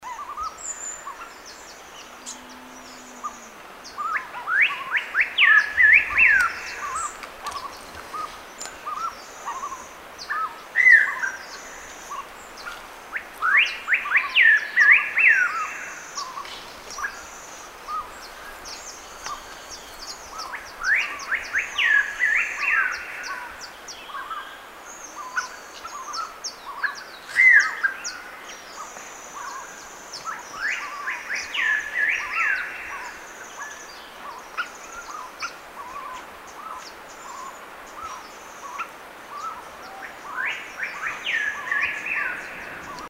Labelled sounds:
Striated Laughingthrush (Grammatoptila striata)
- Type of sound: call, song
- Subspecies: cranbrooki
- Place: Tashigang, Trashigang, Bhutan
- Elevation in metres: 800
- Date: 2012-11-18 08:00